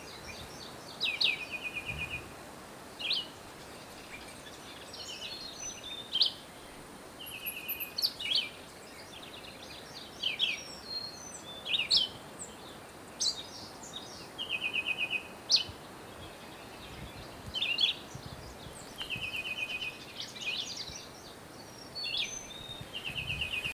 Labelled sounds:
Red-eyed Vireo (Vireo olivaceus)
- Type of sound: song